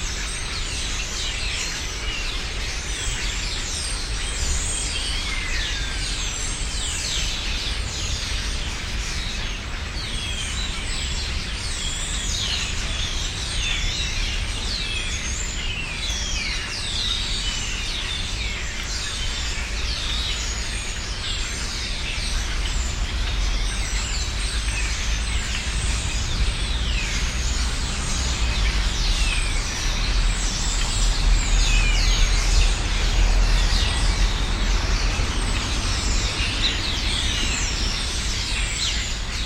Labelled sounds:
Spotless Starling (Sturnus unicolor)